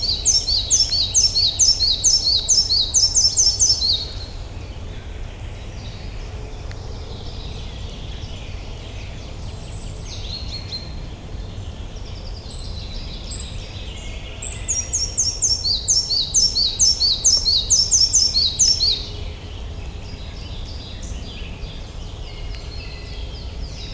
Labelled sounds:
Red-breasted Flycatcher (Ficedula parva)
- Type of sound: song